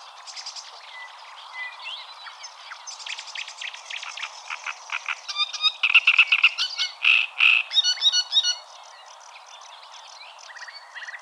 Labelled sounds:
Great Reed Warbler (Acrocephalus arundinaceus)
- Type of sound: song